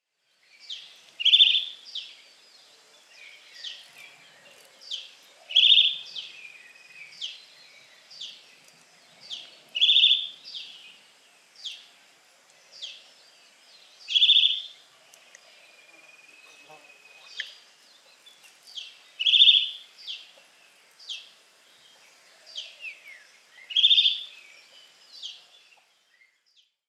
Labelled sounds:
Chestnut-bellied Nuthatch (Sitta cinnamoventris)
- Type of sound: song
- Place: Chitwan (near Ratnanagar), Narayani, Central Region, Nepal
- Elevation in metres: 190
- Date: 2012-03-29 08:00